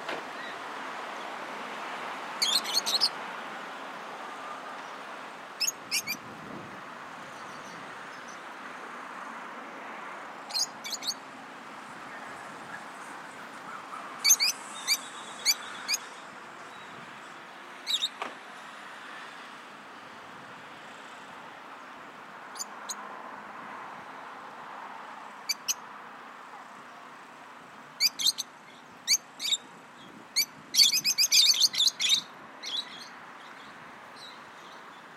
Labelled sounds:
Rosy-faced Lovebird (Agapornis roseicollis)
- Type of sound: call